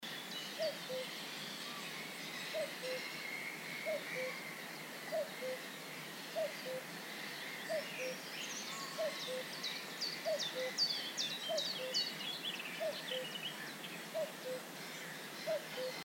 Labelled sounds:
Common Cuckoo (Cuculus canorus)
- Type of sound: song
- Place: Ammersee-Ammer River mouth trails, Oberbayern, Bayern, Germany
- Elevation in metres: 550
- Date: 2017-06-08 08:30